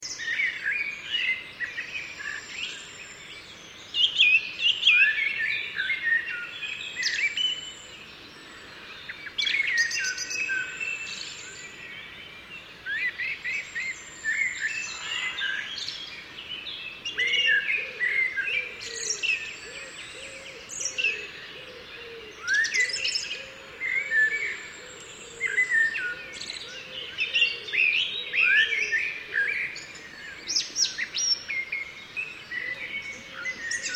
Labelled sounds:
Song Thrush (Turdus philomelos)
- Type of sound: call
- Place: Vaux-en-Bugey, Ain, Auvergne-Rhône-Alpes, France
- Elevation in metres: 600
- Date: 2018-04-09 08:00